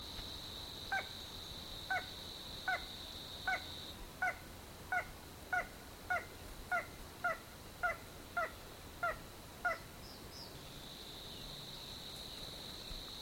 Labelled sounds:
Little Crake (Zapornia parva)
- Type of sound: song, song; pair, sounds during copula?
- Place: Westhavelland (near Nauen), Brandenburg, Germany
- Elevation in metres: 30
- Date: 2014-04-17 19:30